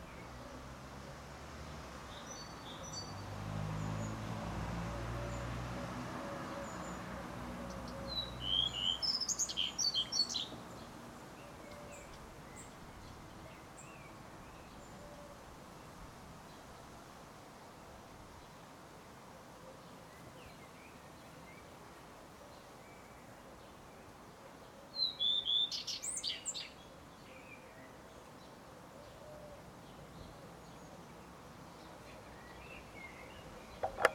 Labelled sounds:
Common Redstart (Phoenicurus phoenicurus)
- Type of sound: song